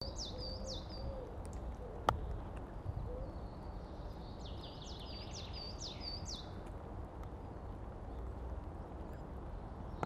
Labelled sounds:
Coal Tit (Periparus ater)
- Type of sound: song
- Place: Davydiv, Pustomytivs'kyi district, L'vivs'ka oblast, Ukraine
- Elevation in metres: 340
- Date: 2021-04-12 13:30